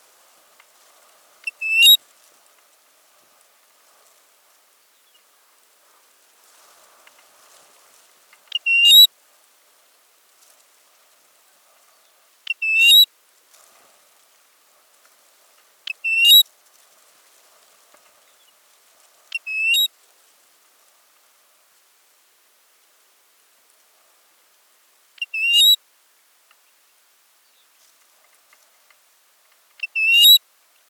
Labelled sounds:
American Golden Plover (Pluvialis dominica)
- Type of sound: call